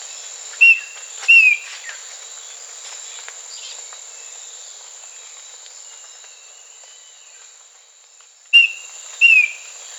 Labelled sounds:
Chestnut-backed Antbird (Poliocrania exsul)
- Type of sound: song
- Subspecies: maculifer
- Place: Playa de Oro, Esmeraldas Province, Ecuador
- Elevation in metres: 160
- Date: 2001-04-11 00:00